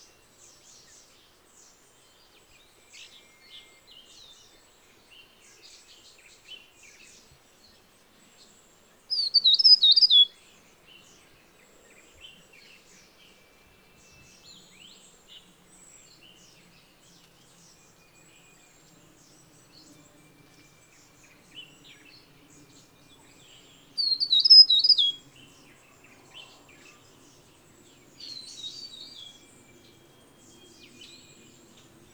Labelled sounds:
Huet's Fulvetta (Alcippe hueti)